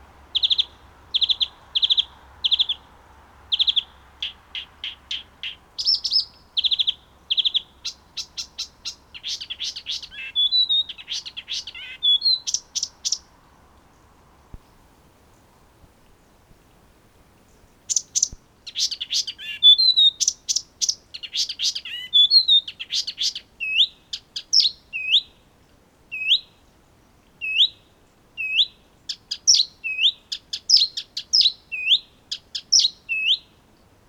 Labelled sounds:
Blyth's Reed Warbler (Acrocephalus dumetorum)
- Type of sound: song